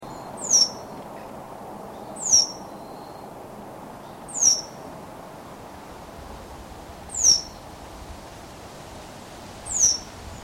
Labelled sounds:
Fan-tailed Warbler (Basileuterus lachrymosus)
- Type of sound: call
- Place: 14 km W Tuxtla Gutierrez, Chiapas, Mexico
- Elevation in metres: 1020
- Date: 2005-12-18 16:50